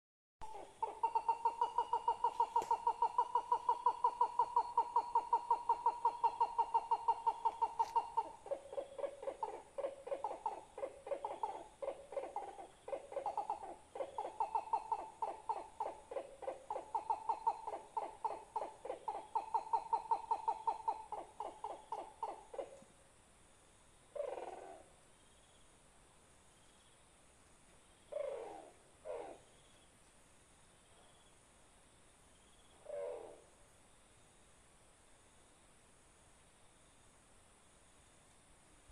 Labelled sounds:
Great Blue Turaco (Corythaeola cristata)
- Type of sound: song
- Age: adult
- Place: Koto, Bombali, North West Province, Sierra Leone
- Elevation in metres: 80
- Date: 2023-02-15 09:30